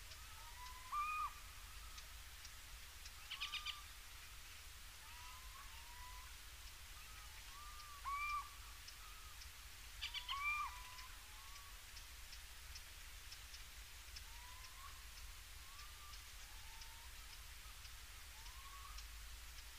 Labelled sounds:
Little Owl (Athene noctua)